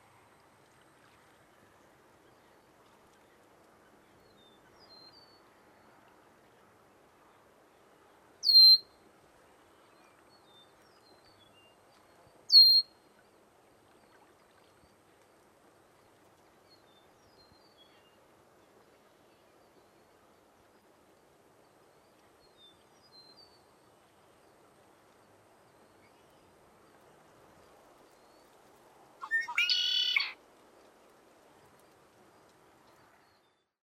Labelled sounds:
Red-winged Blackbird (Agelaius phoeniceus)